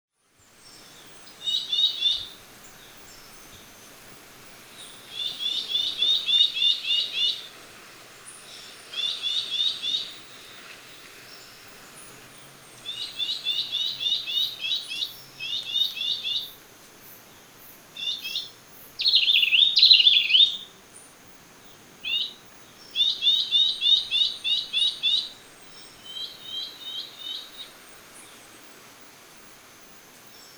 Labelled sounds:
Rufous-naped Greenlet (Pachysylvia semibrunnea)
- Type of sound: call, song
- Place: Wildsumaco, 5km NW Guagua Sumaco, Napo, Ecuador
- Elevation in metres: 1450
- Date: 2011-02-10 9:00
- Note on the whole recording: Natural vocalization, from high in canopy of primary forest